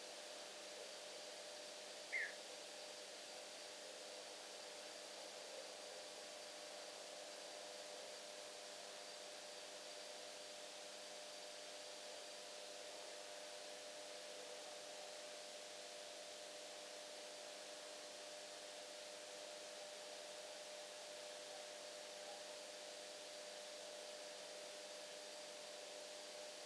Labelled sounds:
Little Bittern (Ixobrychus minutus)
- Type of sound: flight call, nocturnal flight call
- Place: Aljarafe (near Sanlúcar la Mayor), Sevilla, Andalucía, Spain
- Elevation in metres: 140
- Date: 2024-03-22 02:00
- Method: in the hand